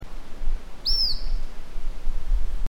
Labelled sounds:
Northern Tufted Flycatcher (Mitrephanes phaeocercus)
- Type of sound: call
- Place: Altos del Maria, Panama
- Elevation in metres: 800
- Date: 2012-02-21 11:30
- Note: Some sort of contact call, only one phrase captured cleanly